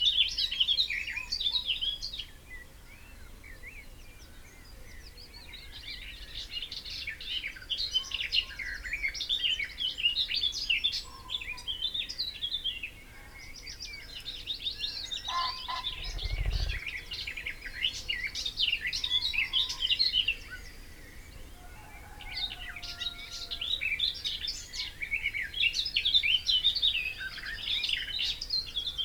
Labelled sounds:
Garden Warbler (Sylvia borin)
- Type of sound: song
- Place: Ryedale District (near West Lutton), North Yorkshire, England, United Kingdom
- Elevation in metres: 100
- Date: 2018-05-06 04:50
- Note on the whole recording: Garden warbler song soundscape ... not filtered ... open lavaliers clipped to branch ... background noise